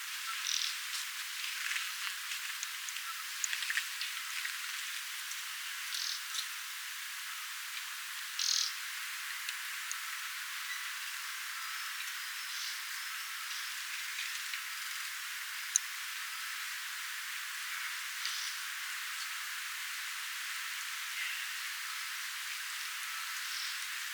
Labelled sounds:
Taiga Flycatcher (Ficedula albicilla)
- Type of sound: call
- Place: Baikal Ringing Station, Tankhoy, Irkutsk, Russian Federation
- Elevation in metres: 440
- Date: 2018-05-28